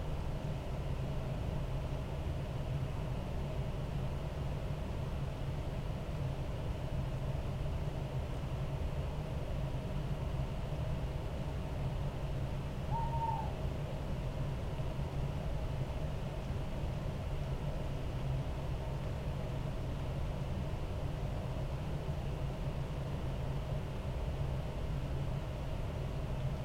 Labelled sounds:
Tawny Owl (Strix aluco)
- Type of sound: call